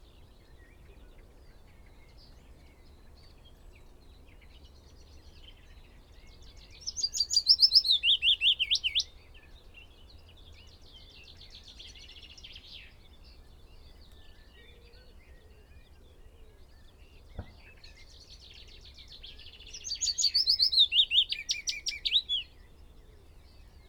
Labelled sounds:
Willow Warbler (Phylloscopus trochilus)
- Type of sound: song